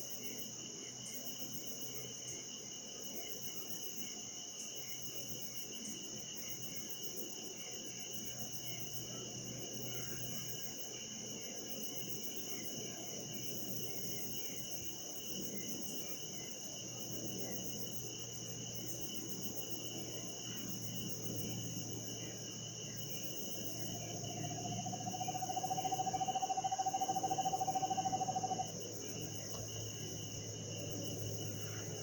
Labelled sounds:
Black-capped Screech Owl (Megascops atricapilla)
- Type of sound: song